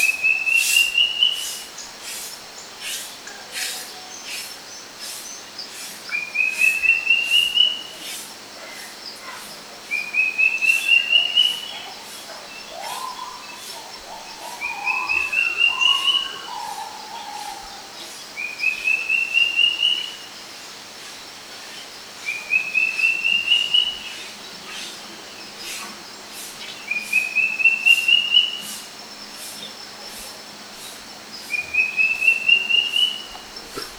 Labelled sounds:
Square-tailed Drongo-Cuckoo (Surniculus lugubris)
- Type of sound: song
- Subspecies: lugubris
- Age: adult
- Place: Kecamatan Nyalindung, Kabupaten Sukabumi, Jawa Barat, Indonesia
- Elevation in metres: 800
- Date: 2023-01-07 08:30
- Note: High pass filter 12dB at 1000 Hz, noise reduction 6dB, normalized to -3dB